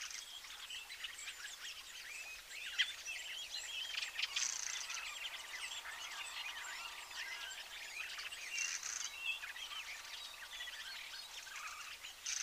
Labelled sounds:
Redwing (Turdus iliacus)